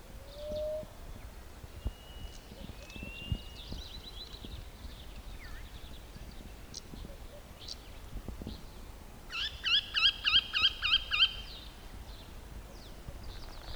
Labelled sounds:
Red-throated Wryneck (Jynx ruficollis)
- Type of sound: call